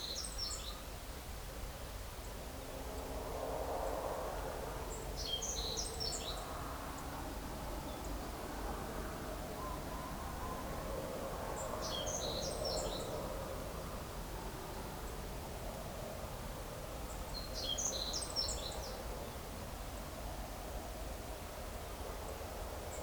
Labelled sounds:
Black-faced Bunting (Emberiza spodocephala)
- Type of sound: song